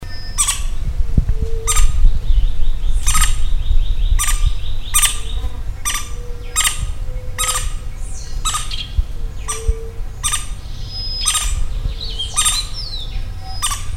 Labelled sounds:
Crimson-crested Woodpecker (Campephilus melanoleucos)
- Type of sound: song
- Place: Parque Nacional Natural Macuira, Colombia
- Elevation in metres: 500
- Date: 2005-07-05 08:00